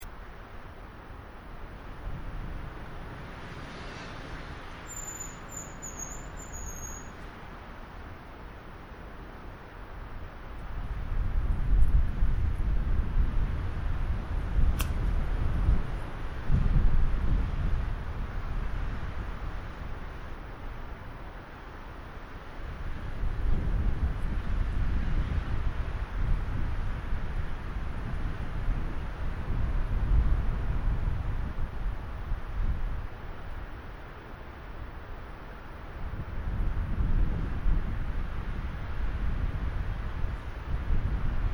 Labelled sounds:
Hazel Grouse (Tetrastes bonasia)
- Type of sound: song
- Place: Trento, Provincia di Trento, Trentino-Alto Adige, Italy
- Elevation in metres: 1600
- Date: 2014-05-04 10:45
- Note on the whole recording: At first spontaneously singing